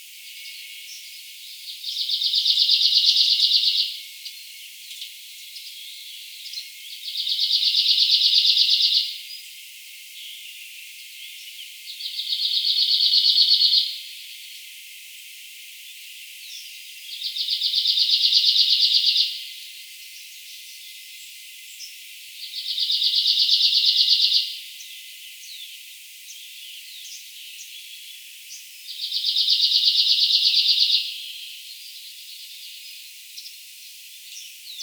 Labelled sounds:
Arctic Warbler (Phylloscopus borealis)
- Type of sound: song